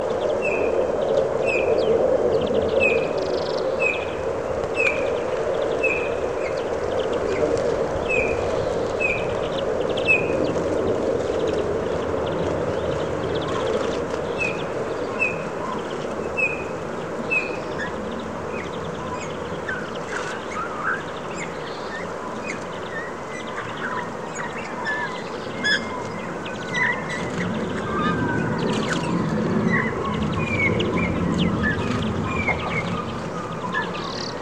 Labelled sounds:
Eurasian Bullfinch (Pyrrhula pyrrhula)
- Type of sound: call
- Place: Straumsbukta SNI, Norway
- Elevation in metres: 25
- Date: 2012-01-21 12:00